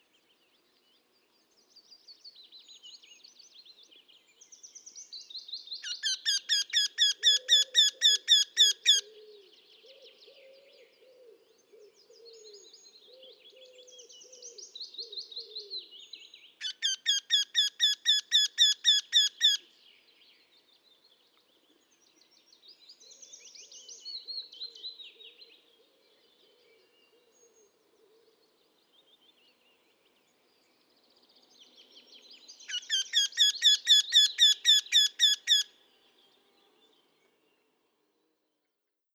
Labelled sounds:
Eurasian Wryneck (Jynx torquilla)
- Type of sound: song